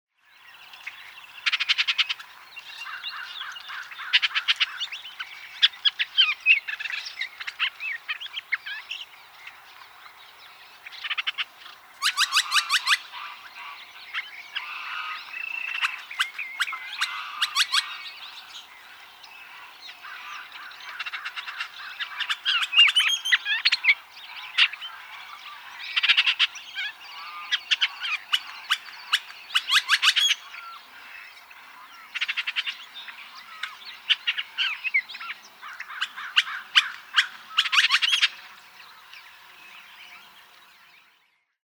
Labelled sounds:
Bullock's Oriole (Icterus bullockii)
- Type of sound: call, song
- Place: Otay Lakes, San Diego Co., California, United States
- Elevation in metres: 140
- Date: 2013-04-11 08:10